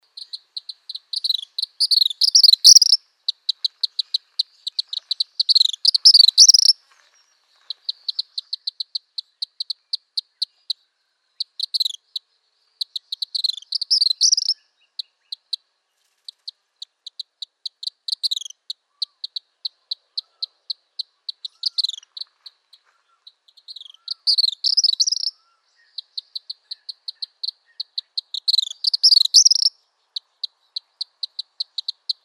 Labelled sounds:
Tropical Kingbird (Tyrannus melancholicus)
- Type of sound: song
- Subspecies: satrapa
- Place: Minas Nuevas, Álamos, Sonora, Mexico
- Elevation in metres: 400
- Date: 2018-07-25 18:06
- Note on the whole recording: dawn-song like vocalizations sort of a vesper song but 1:10 before official sunset; from top of bare tree, 10-12 m up, countersinging to another; Microondas La Luna road